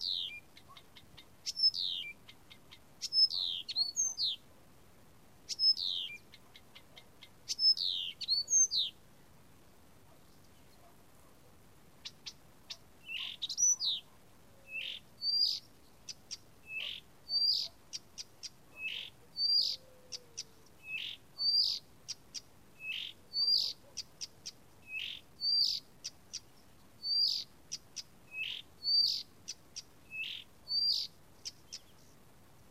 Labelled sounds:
Blyth's Reed Warbler (Acrocephalus dumetorum)
- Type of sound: song